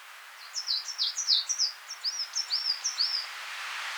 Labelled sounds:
Coal Tit (Periparus ater)
- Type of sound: song
- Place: Valleraugue, Gard, Occitanie, France
- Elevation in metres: 1100
- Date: 2017-07-15 17:00